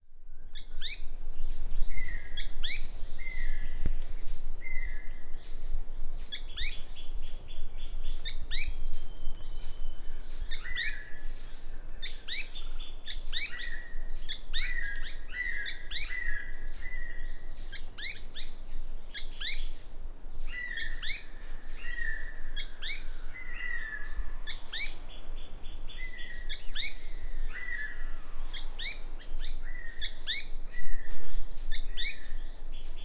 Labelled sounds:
Azara's Spinetail (Synallaxis azarae)
- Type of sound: call
- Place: San Isidro lodge, Napo, Ecuador
- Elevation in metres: 2200
- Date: 2011-06-11 10:00